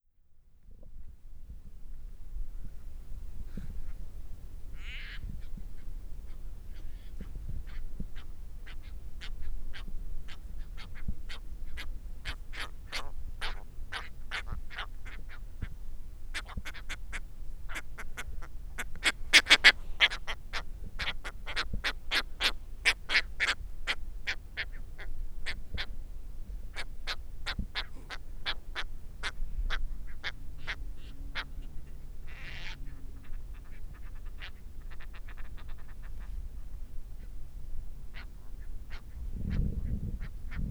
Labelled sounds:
Caspian Tern (Hydroprogne caspia)
- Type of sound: alarm call, flight call
- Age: adult
- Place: Sharma, Duba, Tabuk Province, Saudi Arabia
- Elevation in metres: 0
- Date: 2023-03-22 16:00
- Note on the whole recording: Location given is not the exact location where the recording was made, but the general area is correct. Birds calling as flying around on edge of fairly dense colony (40 birds present in all)